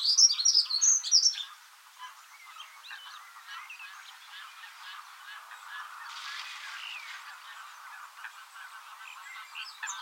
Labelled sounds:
Dunnock (Prunella modularis)
- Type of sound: song